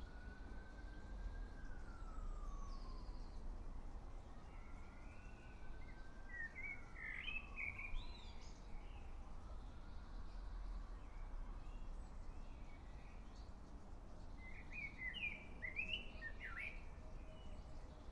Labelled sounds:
Common Blackbird (Turdus merula)
- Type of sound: song